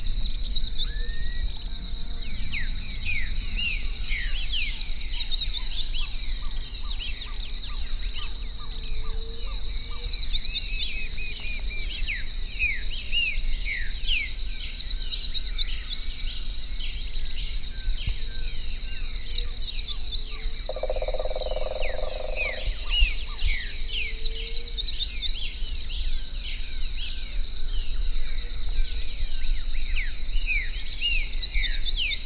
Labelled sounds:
Tropical Gnatcatcher (Polioptila plumbea)
- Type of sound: song
- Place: Bandeira, Minas Gerais, Brazil
- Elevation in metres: 400
- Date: 2016-09-21 05:30